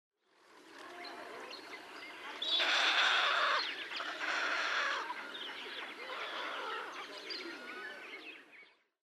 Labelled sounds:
Black Heron (Egretta ardesiaca)
- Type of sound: call
- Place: Lake Awassa, Ethiopia
- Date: 2015-12-17 11:00